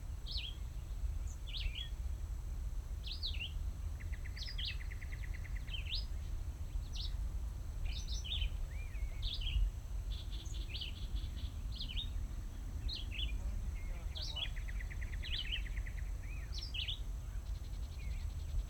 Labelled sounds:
Red-eyed Vireo (Vireo olivaceus)
- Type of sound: song